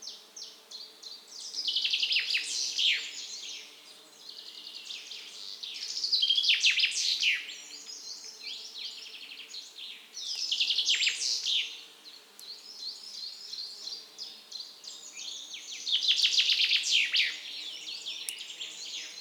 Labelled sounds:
Common Chaffinch (Fringilla coelebs)
- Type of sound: song